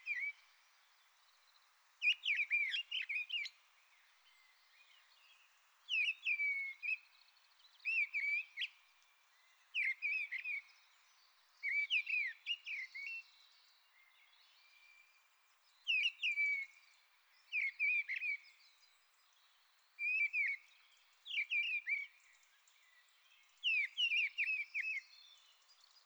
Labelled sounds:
Mistle Thrush (Turdus viscivorus)
- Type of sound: song